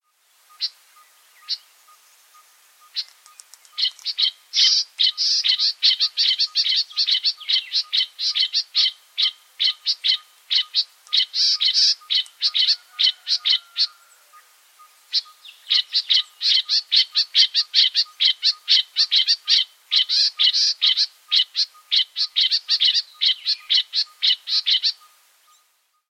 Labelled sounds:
Yellow-breasted Apalis (Apalis flavida)
- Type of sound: duet
- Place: Near Langholm, Bathurst district, Eastern Cape, South Africa
- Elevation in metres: 170
- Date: 2022-02-22 07:10
- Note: Pair calling from scrubby edge of riverine bush